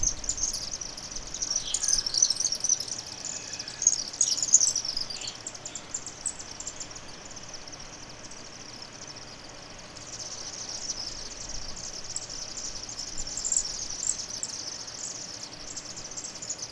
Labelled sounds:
Chimney Swift (Chaetura pelagica)
- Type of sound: call, song
- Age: adult
- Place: Chapel Hill, Orange County, North Carolina, United States
- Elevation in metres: 150
- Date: 2023-04-26 20:00
- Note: mid-way includes high chattering from inside a roost